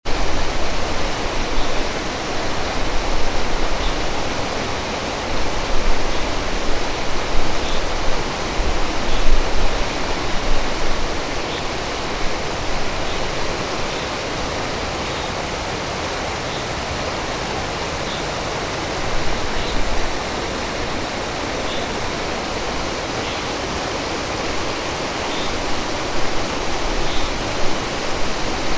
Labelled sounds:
Torrent Duck (Merganetta armata)
- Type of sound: call
- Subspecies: leucogenis
- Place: Comas, Junín, Peru
- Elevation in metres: 3200
- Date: 2016-08-02 09:00
- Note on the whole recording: Female calling to a small duckling, above a raging torrent